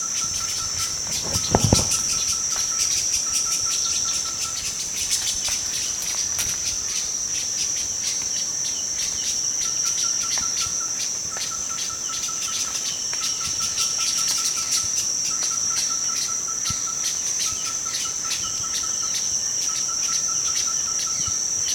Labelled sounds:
Cassin's Malimbe (Malimbus cassini)
- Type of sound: begging call
- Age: adult, nestling
- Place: Djomo, Bayanga, Sangha-Mbare, Central African Republic
- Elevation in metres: 380
- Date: 2021-01-30 10:00
- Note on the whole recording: 3 plus birds, adults feeding young fledged male bird